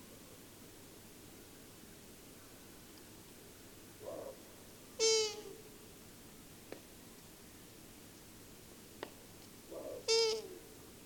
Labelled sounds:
Long-eared Owl (Asio otus)